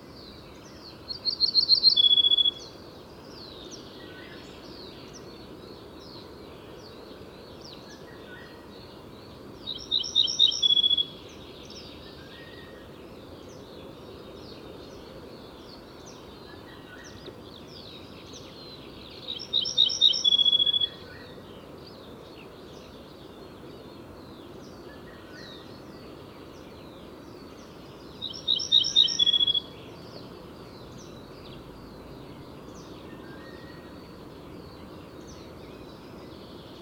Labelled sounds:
Ortolan Bunting (Emberiza hortulana)
- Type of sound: song